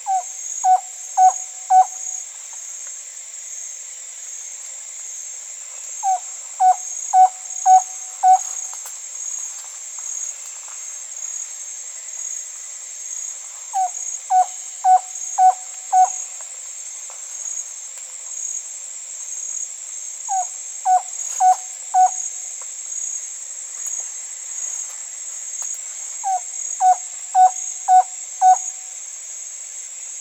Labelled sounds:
White-lored Antpitta (Hylopezus fulviventris)
- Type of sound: song